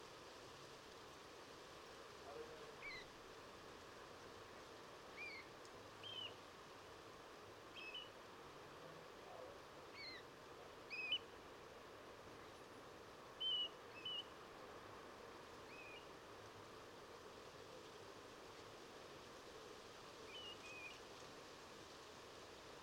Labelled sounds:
European Golden Plover (Pluvialis apricaria)
- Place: Helgoland, Germany
- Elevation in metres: 10
- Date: 2021-09-04 01:30